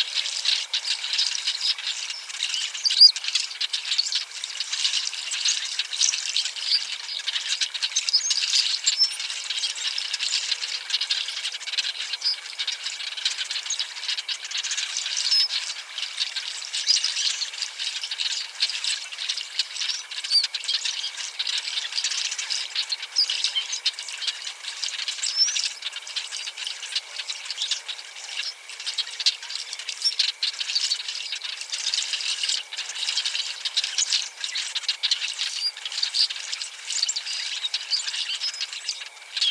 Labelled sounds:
Brewer's Blackbird (Euphagus cyanocephalus)